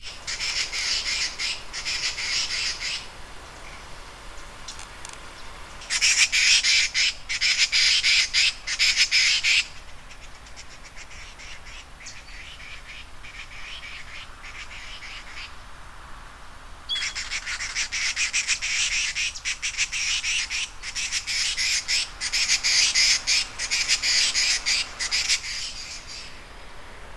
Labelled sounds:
Band-backed Wren (Campylorhynchus zonatus)
- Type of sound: song
- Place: Las Choapas, Vera Cruz, Mexico
- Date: 2003-04-06 16:00
- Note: ID certainty 100%. (Archiv. tape 161 side B track 21 seq. A)